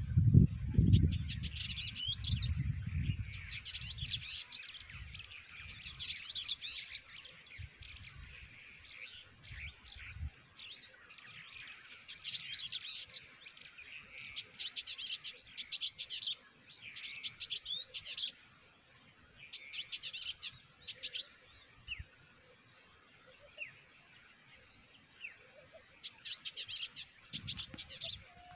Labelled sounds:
Village Indigobird (Vidua chalybeata)